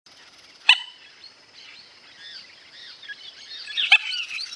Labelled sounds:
Common Gallinule (Gallinula galeata)
- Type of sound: alarm call
- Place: Piscicultura - Goiânia, Goiânia, Goiás, Brazil
- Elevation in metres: 700
- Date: 2017-10-26 08:17